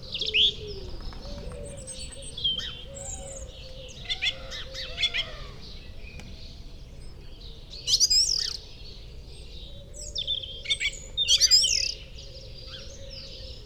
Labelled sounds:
Song Thrush (Turdus philomelos)
- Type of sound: song